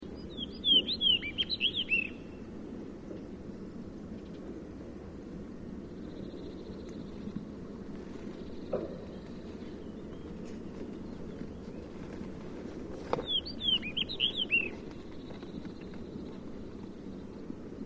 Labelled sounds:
Common Rock Thrush (Monticola saxatilis)
- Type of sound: song
- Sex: male
- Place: Serra de Rubió, Anoia, Catalunya, Spain
- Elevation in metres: 800
- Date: 2016-06-27 10:06